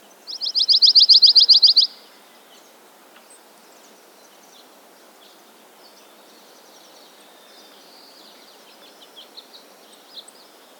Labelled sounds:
Dark-eyed Junco (Junco hyemalis)
- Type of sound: song